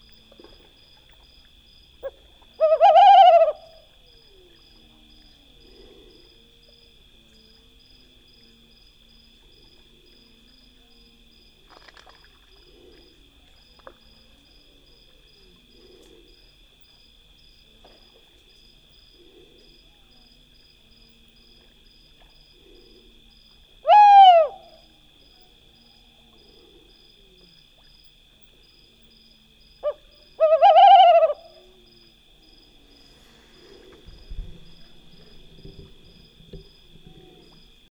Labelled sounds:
Tawny Owl (Strix aluco)
- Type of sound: song